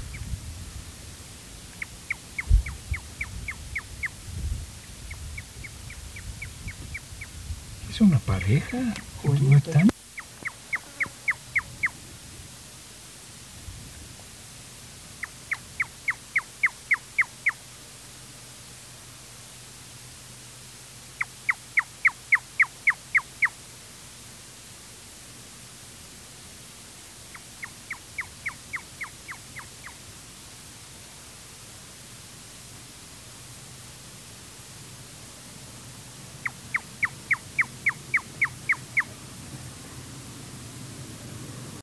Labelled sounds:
Sandy Gallito (Teledromas fuscus)
- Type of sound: song